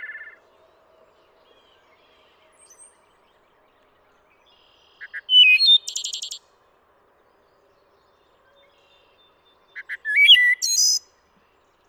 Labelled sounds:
Wood Thrush (Hylocichla mustelina)
- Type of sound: song